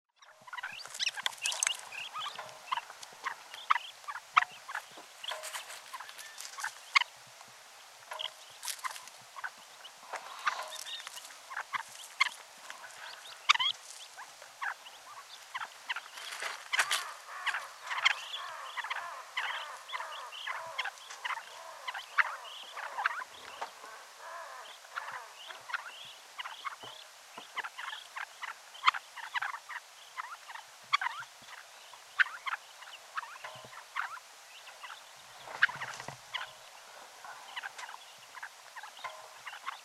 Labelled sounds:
Chestnut-naped Spurfowl (Pternistis castaneicollis)